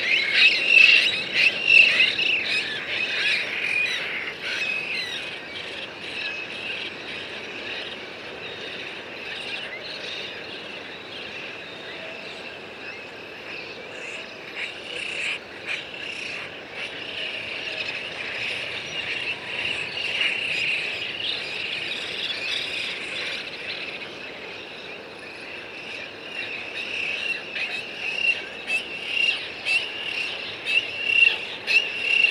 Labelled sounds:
Cassin's Auklet (Ptychoramphus aleuticus)
- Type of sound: song